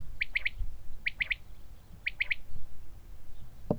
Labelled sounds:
Common Quail (Coturnix coturnix)
- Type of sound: song
- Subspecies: conturbans
- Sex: male
- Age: adult
- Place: CAC3, São Bartolomeu de Regatos, Portugal
- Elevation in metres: 260
- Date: 2023-07-21 17:23